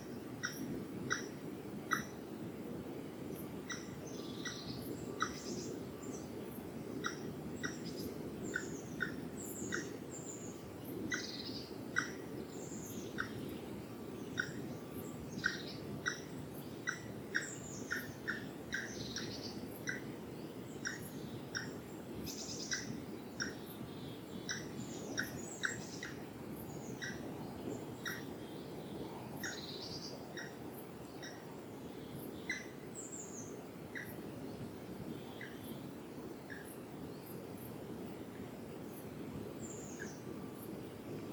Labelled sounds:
Grey-headed Woodpecker (Picus canus)